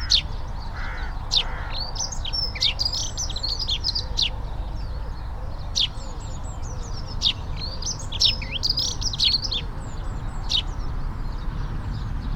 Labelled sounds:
Eurasian Tree Sparrow (Passer montanus)
- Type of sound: call